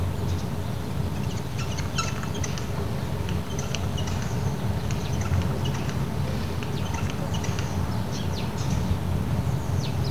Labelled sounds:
Eurasian Jay (Garrulus glandarius)
- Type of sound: call, Vocalizations in the context of courtship behavior
- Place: Kreisfreie Stadt Berlin (near Berlin), Berlin, Germany
- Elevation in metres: 50
- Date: 2023-01-31 08:45